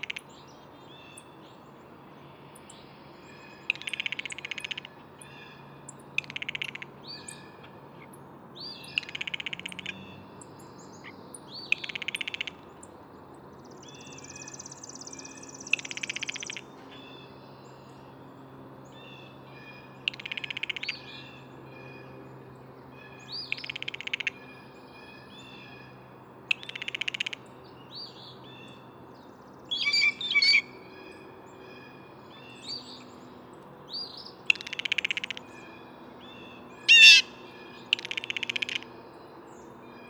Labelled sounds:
Blue Jay (Cyanocitta cristata)
- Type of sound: call